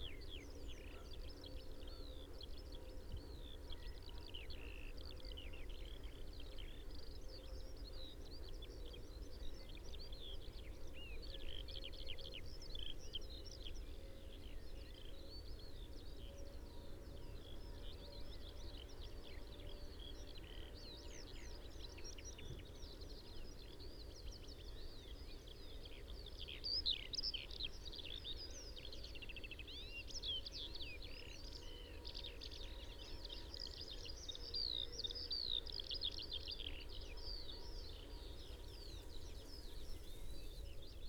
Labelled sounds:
Eurasian Skylark (Alauda arvensis)
- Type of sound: song